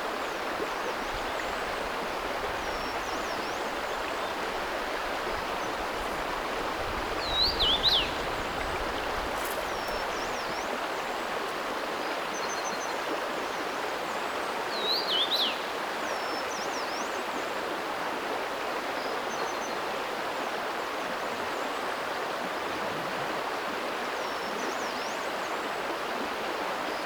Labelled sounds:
Common Rosefinch (Carpodacus erythrinus)
- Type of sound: song